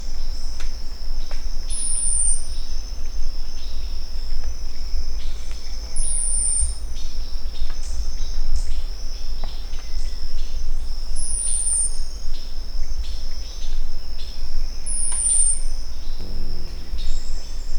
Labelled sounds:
Rufous-throated Sapphire (Hylocharis sapphirina)
- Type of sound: song
- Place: Reserva Biologica do Gurupi, Brazil
- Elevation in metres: 190
- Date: 2013-07-10 06:30
- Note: Singing from an exposed branch 4m high in degraded terra firme forest. Wing whir can be heard at the end as the bird flies away